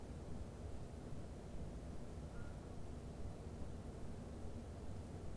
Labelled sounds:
Greylag Goose (Anser anser)
- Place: Herwijnen, West Betuwe, Gelderland, Netherlands
- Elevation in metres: 0
- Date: 2022-09-13 01:57
- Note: A single call